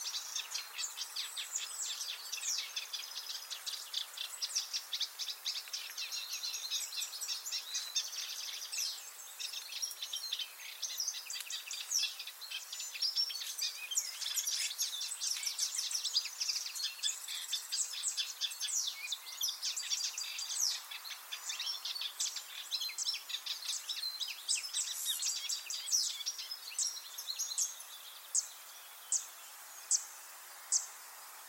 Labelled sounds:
Eurasian Reed Warbler (Acrocephalus scirpaceus)
- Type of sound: song